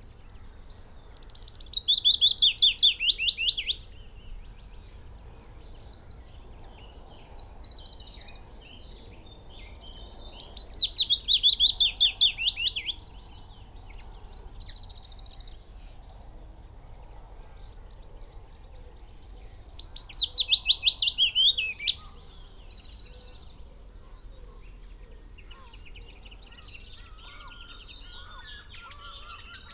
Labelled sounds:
Willow Warbler (Phylloscopus trochilus)
- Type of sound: song